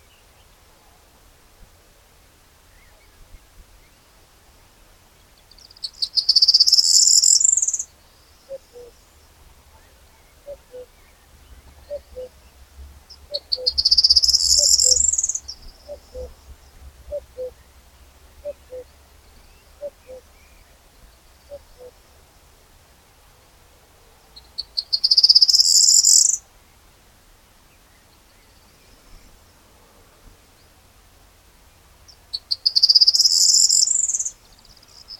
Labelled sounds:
Corn Bunting (Emberiza calandra)
- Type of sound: song